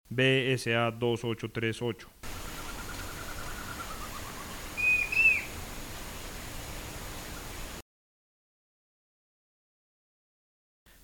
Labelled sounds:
Yellow-crowned Tyrannulet (Tyrannulus elatus)